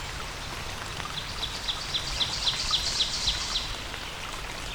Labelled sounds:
Ovenbird (Seiurus aurocapilla)
- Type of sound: song
- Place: Shawnee State Forest, Scioto County, Ohio, United States
- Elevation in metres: 180
- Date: 2018-05-05 07:30